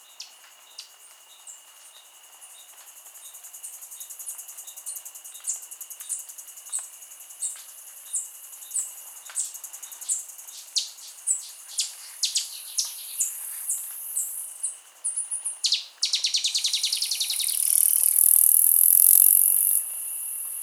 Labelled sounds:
Common Bush Tanager (Chlorospingus flavopectus)
- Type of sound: song